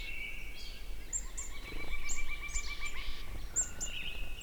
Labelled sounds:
Pileated Woodpecker (Dryocopus pileatus)
- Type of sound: call
- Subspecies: abieticola
- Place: Yuba Pass, California, United States
- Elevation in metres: 2050
- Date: 2010-06-16 07:05
- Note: short segment of whinny - bird was distant, at least 100m away